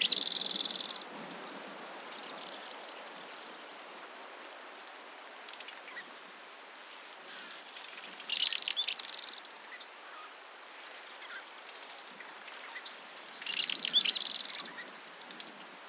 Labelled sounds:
Black-throated Flowerpiercer (Diglossa brunneiventris)
- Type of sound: song